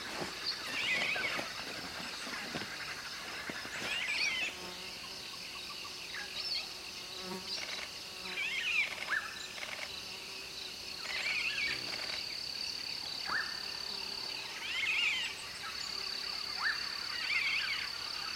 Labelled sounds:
African Golden Oriole (Oriolus auratus)
- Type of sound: call
- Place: Choma, Southern Province, Zambia
- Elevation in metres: 1400
- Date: 2016-12-16 09:30
- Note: Bird seen and heard calling from Miombo Woodland in the morning in early summer